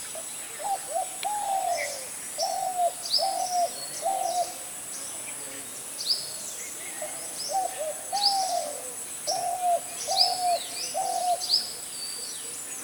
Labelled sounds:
Spotted Dove (Spilopelia chinensis)
- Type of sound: call
- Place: Olakara, Thrissur, Kerala, India
- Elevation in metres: 150
- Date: 2014-11-29 15:00